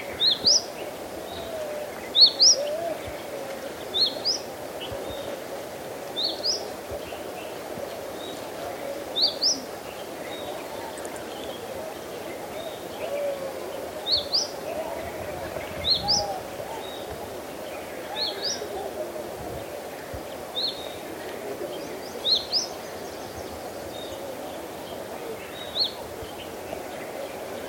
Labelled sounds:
Indian Robin (Copsychus fulicatus)
- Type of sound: song